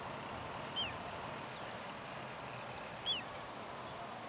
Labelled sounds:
Red-throated Pipit (Anthus cervinus)
- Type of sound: call
- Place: Nong Mak Hep reservoir, Udon Thani, Thailand
- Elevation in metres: 190
- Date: 2017-02-11 13:08